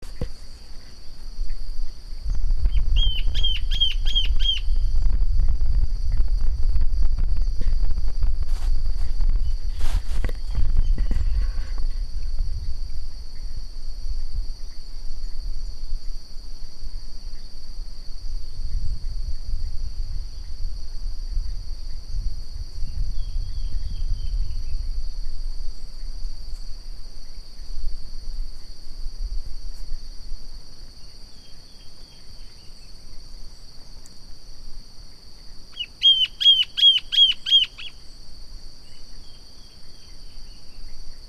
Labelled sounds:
Parker's Antbird (Cercomacroides parkeri)
- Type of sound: song
- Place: RNA Arrierito Antioqueño, Anorí, Antioquia, Colombia
- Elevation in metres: 1800
- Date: 2012-01-31 16:00
- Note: Song in response to playback, with an additional individual singing in the background